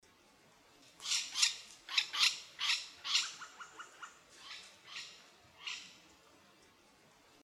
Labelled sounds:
Kaempfer's Woodpecker (Celeus obrieni)
- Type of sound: call, song
- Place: Carajás National Park - Parauapebas - Pará - Brasíl, Brazil
- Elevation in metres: 240
- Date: 2017-12-03 11:00